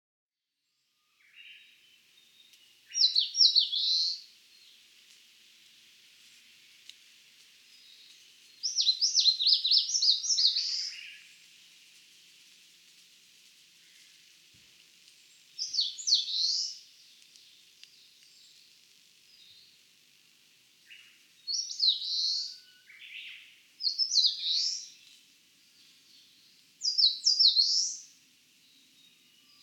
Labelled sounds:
Eastern Crowned Warbler (Phylloscopus coronatus)
- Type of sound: song
- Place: Mount Fuji east side, Japan
- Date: 2015-05-20 11:00